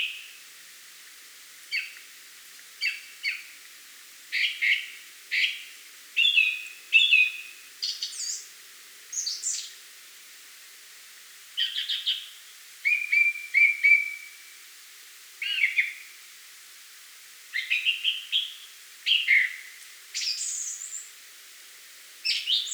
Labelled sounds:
Song Thrush (Turdus philomelos)
- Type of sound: song